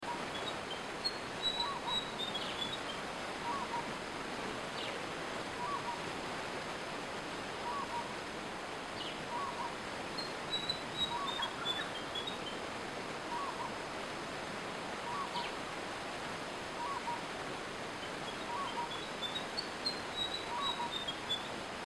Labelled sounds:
Northern Fantail (Rhipidura rufiventris)
- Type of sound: call
- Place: East Point, Darwin Municipality, Northern Territory, Australia
- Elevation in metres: 20
- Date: 2017-04-09 07:00
- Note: A bird calling from a prominent perch on a bush